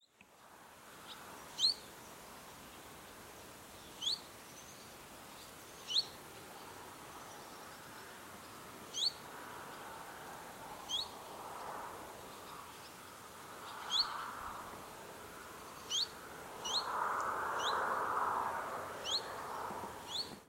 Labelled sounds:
Common Chiffchaff (Phylloscopus collybita)
- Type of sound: call
- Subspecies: abietinus
- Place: Järveküla, Tarvastu Parish, Viljandi County, Estonia
- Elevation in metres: 50
- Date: 2017-08-20 07:00